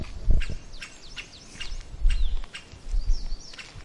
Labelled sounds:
Himalayan Woodpecker (Dendrocopos himalayensis)
- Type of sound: call
- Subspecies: himalayensis
- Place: Kedarnath NP, Chamoli, Uttarakhand, India
- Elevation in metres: 2700
- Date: 2018-04-09 09:00